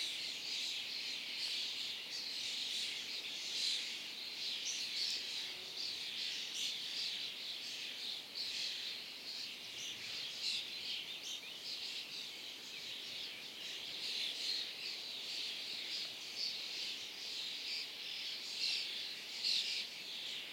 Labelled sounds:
Common Starling (Sturnus vulgaris)
- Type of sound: call